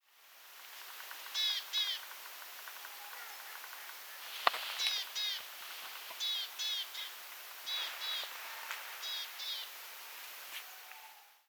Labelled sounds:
Willow Tit (Poecile montanus)
- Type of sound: call
- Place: Gmina Żmigród, Powiat trzebnicki, Województwo dolnośląskie, Poland
- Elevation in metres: 90
- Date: 2019-12-29 12:30